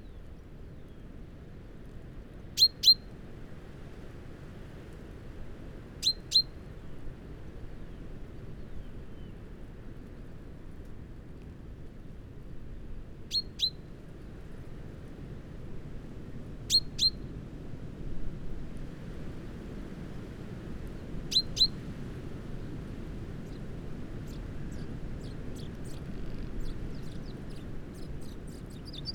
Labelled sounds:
Common Chaffinch (Fringilla coelebs)